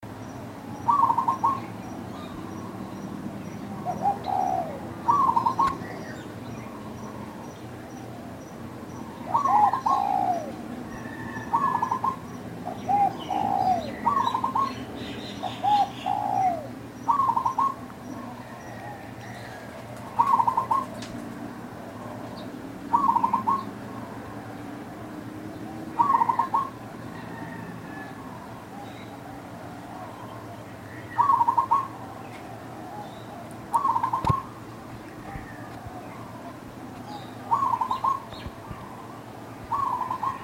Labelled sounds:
Zebra Dove (Geopelia striata)
- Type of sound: song
- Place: Kaneohe, Honolulu County, Hawaii, United States
- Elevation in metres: 30
- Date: 2014-11-21 07:00